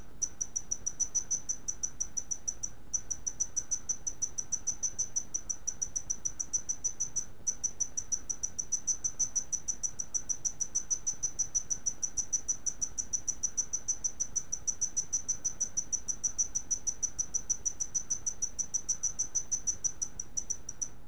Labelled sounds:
Zvenella geniculata
- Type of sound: calling song
- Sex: male
- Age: adult
- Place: Chiang Mai, Doi Suthep-Pui, Thailand
- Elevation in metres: 1400
- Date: 1997-06-28 23:30
- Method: studio recording
- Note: Filename: 0865_2zv.wav; light: dark; tape no.: SO4/97; Einzelmaennchen in grossem Kaefig.; corrected recording date, was 1986-06-28